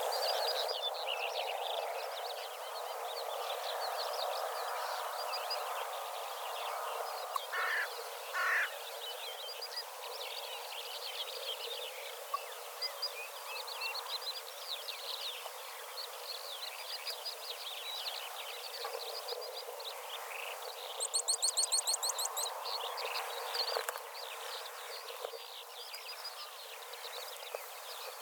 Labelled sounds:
Eurasian Curlew (Numenius arquata)
- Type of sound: call